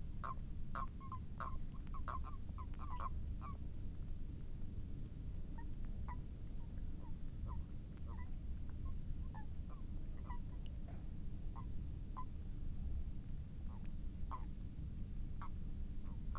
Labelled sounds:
Common Toad (Bufo bufo)
- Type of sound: advertisement call